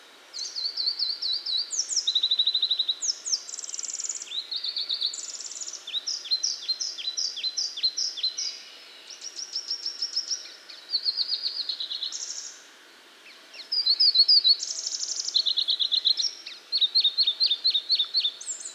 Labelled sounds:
Pallas's Leaf Warbler (Phylloscopus proregulus)
- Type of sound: imitation, song
- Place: Road to Teplie Ozera, Irkutsk Oblast, Russian Federation
- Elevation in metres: 480
- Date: 2019-06-20 05:00